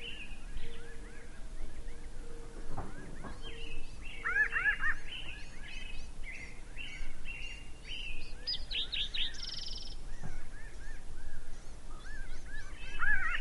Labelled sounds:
Pinyon Jay (Gymnorhinus cyanocephalus)
- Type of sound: song